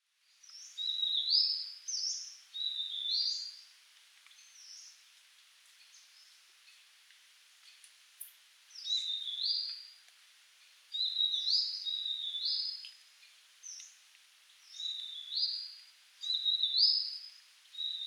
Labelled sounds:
Grey-headed Canary-flycatcher (Culicicapa ceylonensis)
- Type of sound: call
- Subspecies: calochrysea
- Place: Don Daeng, Champasak, Laos
- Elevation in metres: 100
- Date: 2022-11-20 10:30
- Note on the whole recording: 2-3 birds calling in forest patch